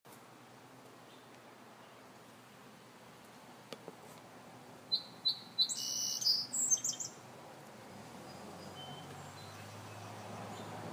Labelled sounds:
Song Sparrow (Melospiza melodia)
- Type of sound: song
- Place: Yorktown (near Yorktown Heights), Westchester County, New York, United States
- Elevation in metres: 130
- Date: 2014-07-19 14:00
- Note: Very short recording of a Song Sparrow singing, another song sparrow sings in the adjacent garden